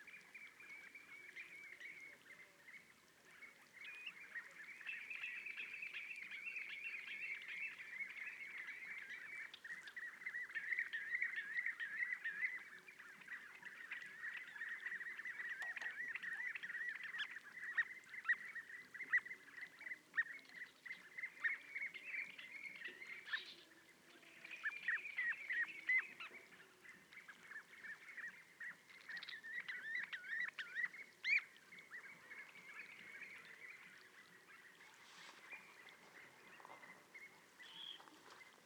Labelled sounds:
Common Ringed Plover (Charadrius hiaticula)